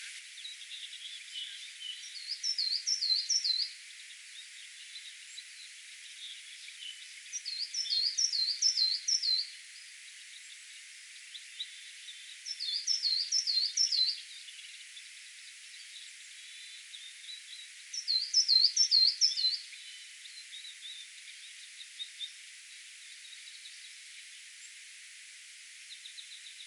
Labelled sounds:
Coal Tit (Periparus ater)
- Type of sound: song
- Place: Siebentischwald, Augsburg, Bavarian Swabia, Bavaria(katta 1), Germany
- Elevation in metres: 500
- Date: 2016-02-12 11:00